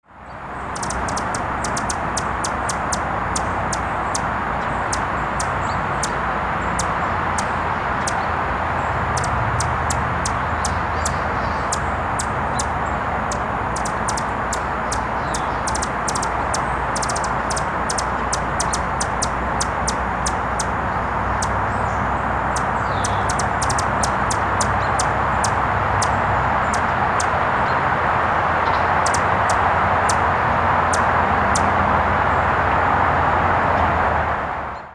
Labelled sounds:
Calliope Hummingbird (Selasphorus calliope)
- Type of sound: call
- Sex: female
- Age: adult
- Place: Gainesville, Alachua County, Florida, United States
- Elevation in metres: 40
- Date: 2021-01-11 07:30
- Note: Early morning recording of Calliope Hummingbird near feeder at private residence in southeast Gainesville. This bold, cooperative female was observed by dozens (hundreds?) of birders and identified by experts through close visual study and eventually in the hand (when banded). Many photographs were taken (and uploaded to e-bird) throughout the month of January. This particular bird vocalized frequently in my presence, especially when it returned to the feeder after foraging (both low and high) in the vicinity around or not far from the residence. Virtually all instances of vocalization followed or resembled closely the example presented here, which, to my ears, corresponds to the "dzeet-chippity" classification by Nathan Pieplow (Peterson Field Guide to Bird Sounds of Western North America, 2019, p. 111)